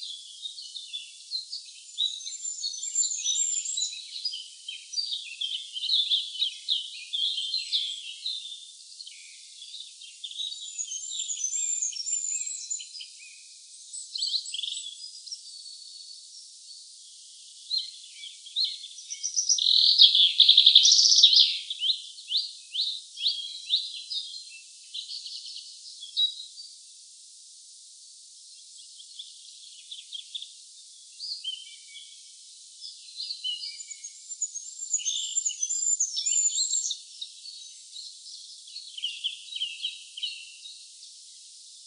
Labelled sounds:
Goldcrest (Regulus regulus)
- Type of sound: song